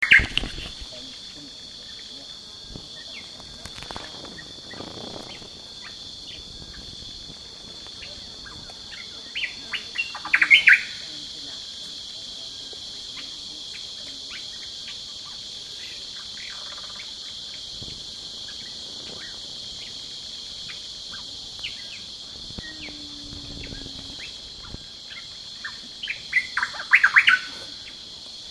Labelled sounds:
Eastern Nicator (Nicator gularis)
- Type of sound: song
- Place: Chongwe/Zambezi confluence, Lower Zambezi National Park, Zambia
- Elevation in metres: 368
- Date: 2011-12-29